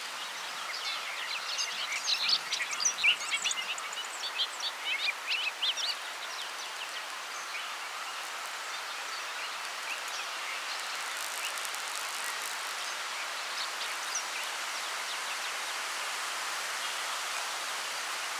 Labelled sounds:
Bobolink (Dolichonyx oryzivorus)
- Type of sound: song